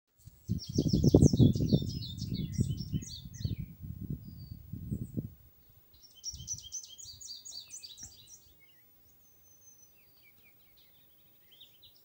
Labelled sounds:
American Goldfinch (Spinus tristis)
- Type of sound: song
- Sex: male
- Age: adult
- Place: Selwyn (near Bridgenorth), Peterborough County, Ontario, Canada
- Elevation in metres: 260
- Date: 2020-04-15 09:30